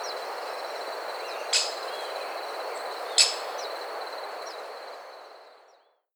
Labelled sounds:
Squirrel Cuckoo (Piaya cayana)
- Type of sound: call
- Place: Ukuku Rural Lodge, Juntas, Ibague, Tolima, Colombia @ (4.5585, -75.3275), Colombia
- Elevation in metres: 1900
- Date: 2020-02-18 08:00